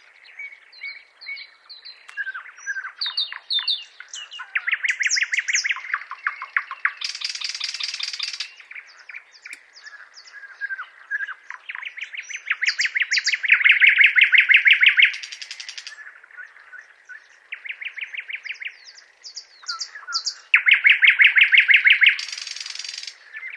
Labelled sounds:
Thrush Nightingale (Luscinia luscinia)
- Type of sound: song